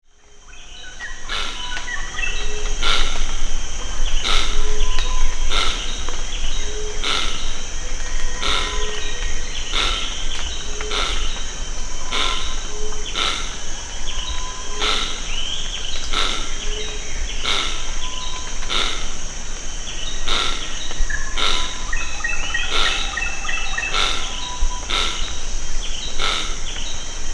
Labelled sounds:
Bornean Ground Cuckoo (Carpococcyx radiceus)
- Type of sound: alarm call
- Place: Danum Valley, Sabah, Borneo, Malaysia
- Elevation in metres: 300